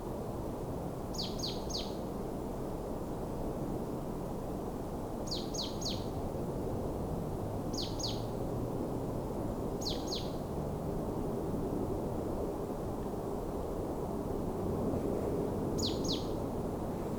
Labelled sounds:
Great Tit (Parus major)